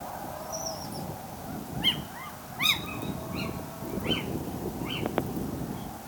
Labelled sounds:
Little Owl (Athene noctua)
- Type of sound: call
- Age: adult
- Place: Great Britain (near Hessay), York, England, United Kingdom
- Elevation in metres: 20
- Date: 2021-01-17 05:30
- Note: short 5.5kHz wavering call before normal contact calls; pair by regular nest site; Audiomoth recording